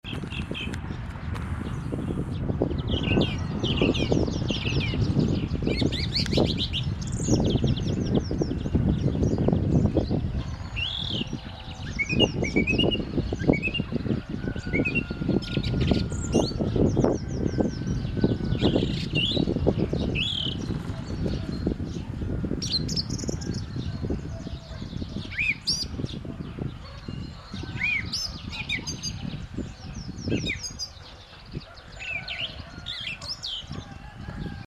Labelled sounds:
Song Thrush (Turdus philomelos)
- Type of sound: song
- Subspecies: philomelos
- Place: Toky, Pidvolochys'kyi district, Ternopil's'ka oblast, Ukraine
- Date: 2017-03-23 09:30